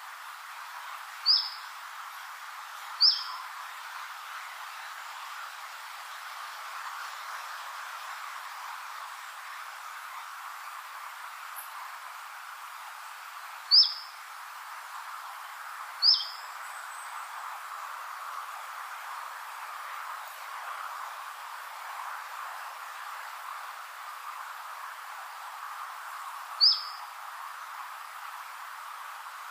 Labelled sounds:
Common Chiffchaff (Phylloscopus collybita)
- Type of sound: call